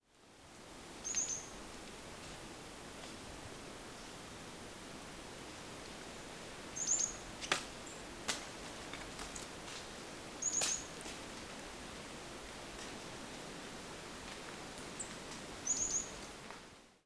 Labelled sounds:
Coal Tit (Periparus ater)
- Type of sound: call
- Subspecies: ledouci
- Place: Djebel Statir, Ghardimaou, Jendouba, Tunisia
- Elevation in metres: 1000
- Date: 2015-11-13 14:10